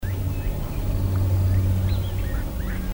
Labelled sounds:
Slender-billed Inezia (Inezia tenuirostris)
- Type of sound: song
- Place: Sabana Grande (aprox 20 km al W de la ciudad de Riohacha), Municipio Riohacha, La Guajira, Colombia
- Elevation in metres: 3
- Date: 2000-11-01